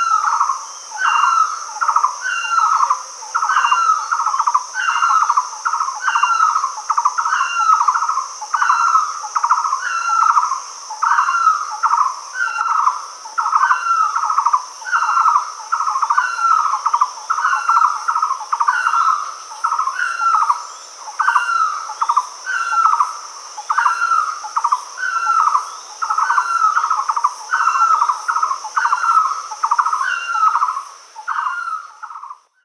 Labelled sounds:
Great Barbet (Psilopogon virens)
- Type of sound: song